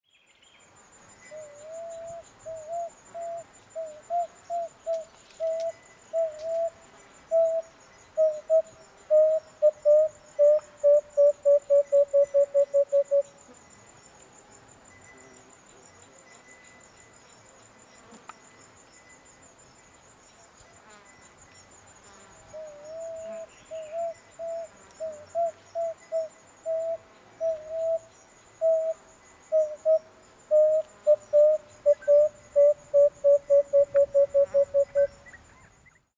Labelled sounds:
Emerald-spotted Wood Dove (Turtur chalcospilos)
- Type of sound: call
- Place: Kolol Viewpoint, Tambach Escarpment, Kenya
- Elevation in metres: 1600
- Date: 2017-12-09 16:30